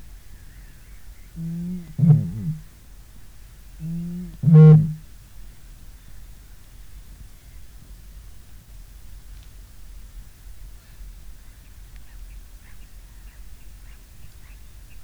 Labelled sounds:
Eurasian Bittern (Botaurus stellaris)
- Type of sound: song